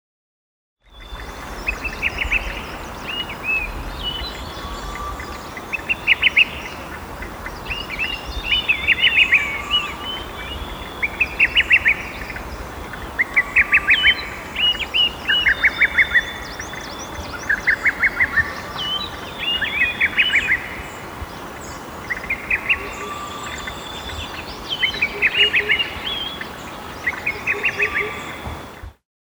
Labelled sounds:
Lesser Cuckoo (Cuculus poliocephalus)
- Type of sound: song
- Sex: male
- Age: adult
- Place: Wangdinong camp, north of Zhemgang, Trongsa, Bhutan
- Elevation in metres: 1000
- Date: 1994-05-05 15:10